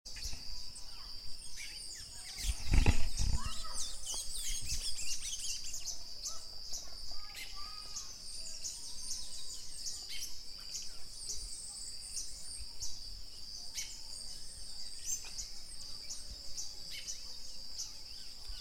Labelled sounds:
Palm Tanager (Thraupis palmarum)
- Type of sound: call
- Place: San Vicente de Chucurí, Santander, Colombia
- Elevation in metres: 1600
- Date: 2015-01-23 08:30